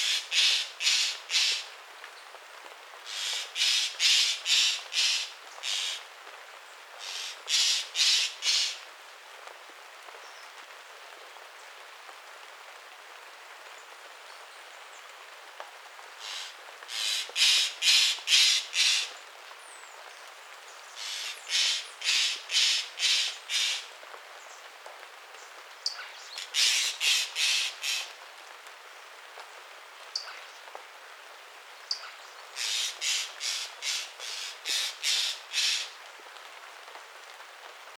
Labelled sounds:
Beautiful Jay (Cyanolyca pulchra)
- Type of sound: call